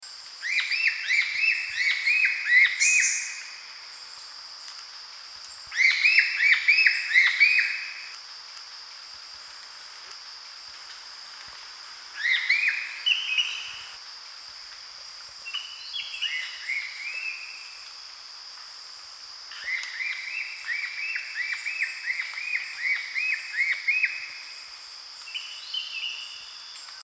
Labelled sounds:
Piping Crow (Corvus typicus)
- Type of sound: call
- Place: Sulawesi, Lore Lindu, Danau Tambing, Indonesia
- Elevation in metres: 1700
- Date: 2017-08-04 11:30